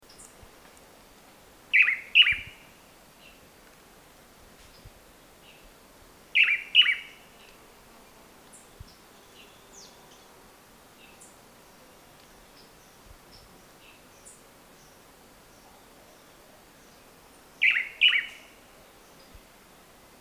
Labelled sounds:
Blue Manakin (Chiroxiphia caudata)
- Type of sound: call
- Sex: male
- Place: Caraça Sanctuary Private Reserve, Catas Altas, Minas Gerais, Brazil
- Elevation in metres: 1300
- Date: 2015-08-09 15:00